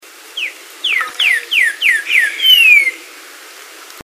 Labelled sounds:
Blue-grey Saltator (Saltator coerulescens)
- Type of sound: song
- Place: Barra do Corretinho, Miracema do Tocantins, Tocantins, Brazil
- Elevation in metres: 180
- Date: 2020-12-12 16:30